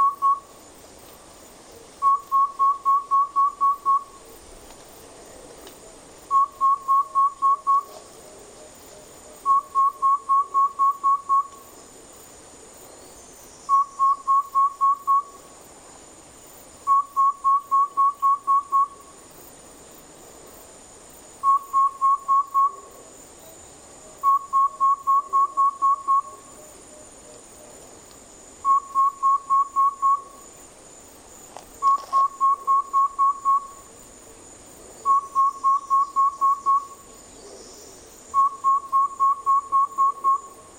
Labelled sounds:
White-spotted Flufftail (Sarothrura pulchra)
- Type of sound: call